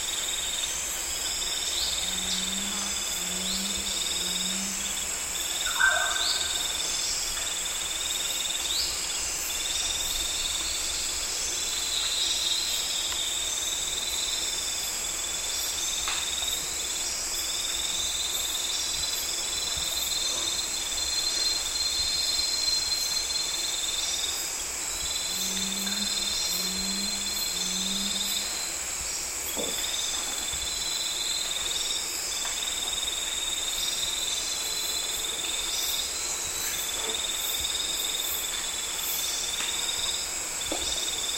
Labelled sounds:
Goliath Coucal (Centropus goliath)